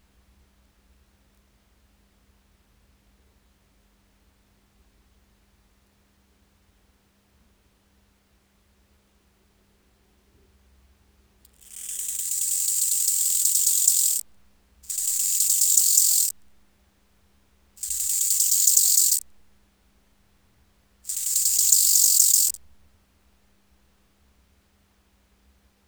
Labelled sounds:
Chorthippus biguttulus
- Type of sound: calling song